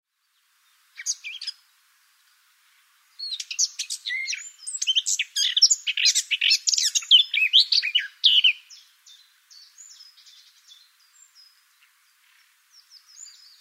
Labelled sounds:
Eurasian Blackcap (Sylvia atricapilla)
- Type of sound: song
- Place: Golfzangweg, Meijendel, Wassenaar, ZH, Netherlands
- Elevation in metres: 4
- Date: 2012-04-09 07:35